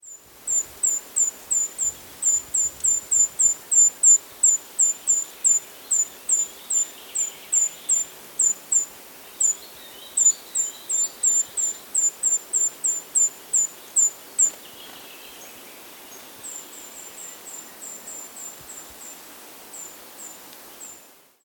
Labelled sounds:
Eurasian Treecreeper (Certhia familiaris)
- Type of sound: call
- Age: adult
- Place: Ylöjärvi, Tampere, Pirkanmaa, Finland
- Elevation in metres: 130
- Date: 2021-04-18 10:00